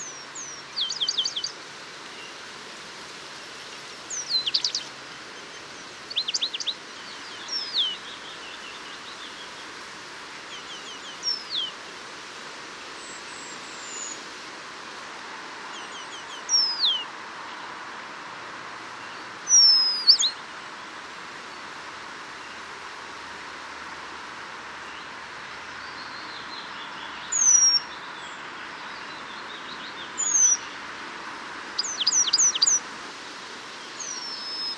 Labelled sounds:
Eurasian Penduline Tit (Remiz pendulinus)